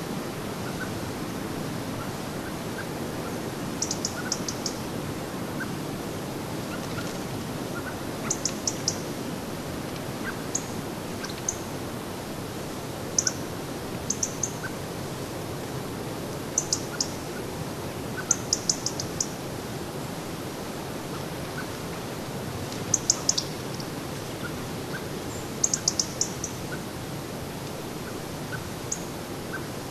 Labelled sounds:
European Robin (Erithacus rubecula)
- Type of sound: call